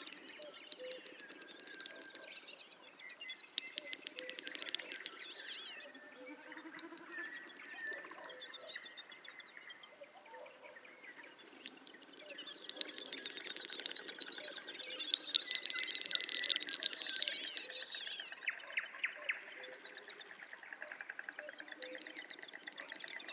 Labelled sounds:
Great Snipe (Gallinago media)
- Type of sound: song